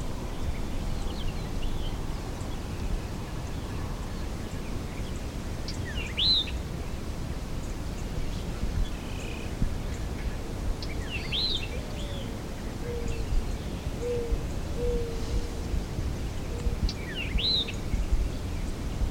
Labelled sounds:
White-eyed Vireo (Vireo griseus)
- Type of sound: song